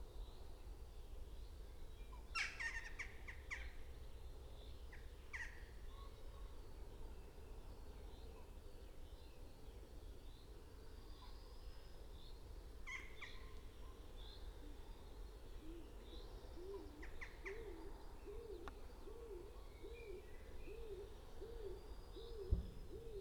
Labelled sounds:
Western Jackdaw (Coloeus monedula)
- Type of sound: call
- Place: Ryedale District (near West Heslerton), North Yorkshire, England, United Kingdom
- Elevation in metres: 170
- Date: 2015-04-10 06:58
- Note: Jackdaw call ... not filtered ... parabolic